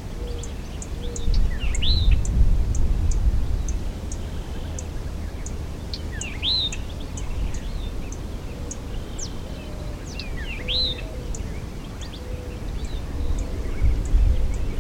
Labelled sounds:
White-eyed Vireo (Vireo griseus)
- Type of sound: song